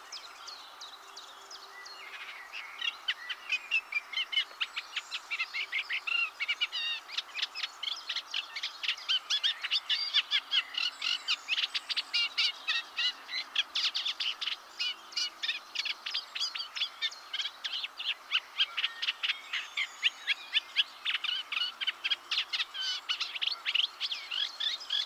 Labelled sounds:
Sedge Warbler (Acrocephalus schoenobaenus)
- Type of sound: song